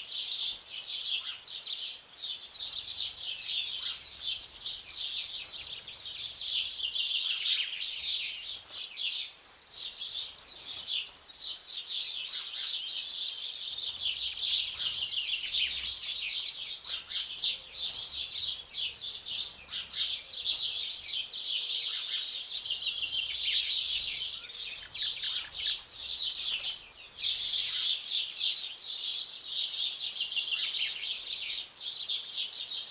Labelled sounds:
House Sparrow (Passer domesticus)